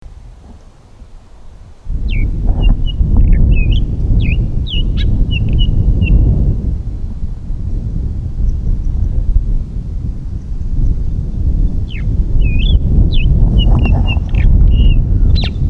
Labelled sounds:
Ant-eating Chat (Myrmecocichla formicivora)
- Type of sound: call
- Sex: male
- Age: adult
- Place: Grassland at Welgevonden, east on Dewetsdorp rd, Free State, South Africa
- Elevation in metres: 1400
- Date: 2021-09-26 10:30